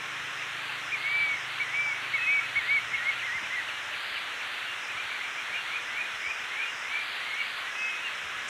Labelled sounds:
Narrow-billed Woodcreeper (Lepidocolaptes angustirostris)
- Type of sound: song
- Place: Açude Vira Brejú, Pau Ferro, Petrolina, Pernambuco, Brazil
- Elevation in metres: 400
- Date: 1998-02-07 18:29